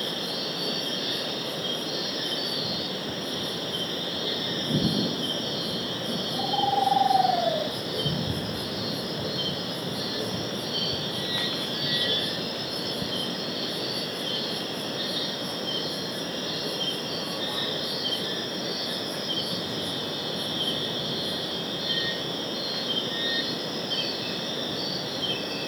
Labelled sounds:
Choco Screech Owl (Megascops centralis)
- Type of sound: song